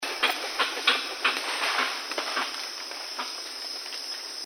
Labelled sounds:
Pale-winged Trumpeter (Psophia leucoptera)
- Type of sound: call
- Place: Manicoré, Amazonas, Brazil
- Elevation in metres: 60
- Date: 2012-10-24 07:30